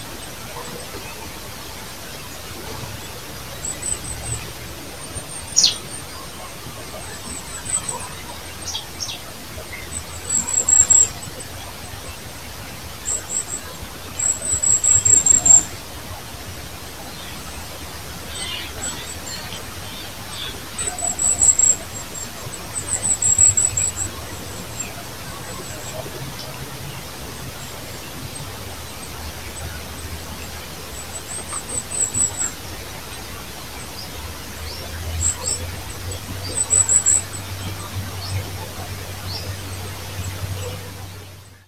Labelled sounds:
Goldcrest (Regulus regulus)
- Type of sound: call